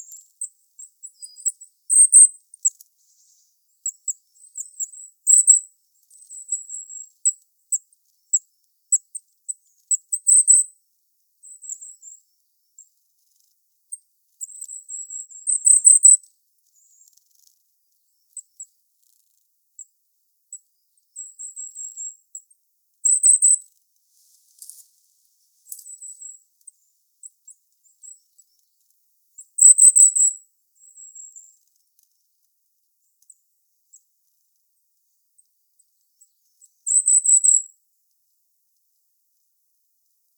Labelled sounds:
Goldcrest (Regulus regulus)